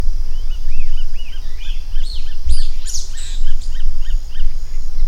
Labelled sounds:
Golden-headed Manakin (Ceratopipra erythrocephala)
- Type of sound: song
- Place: Pucapamba, Zamora-Chinchipe, Ecuador
- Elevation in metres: 1100
- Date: 2019-07-03 09:30